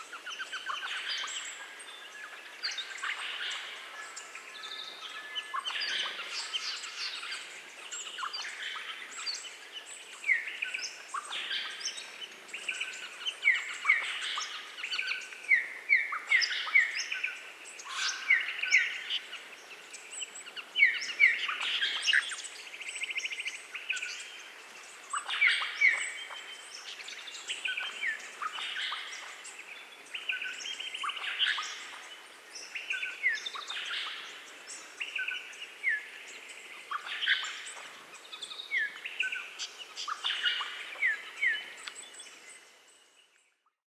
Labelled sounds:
Crimson Rosella (Platycercus elegans)
- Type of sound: call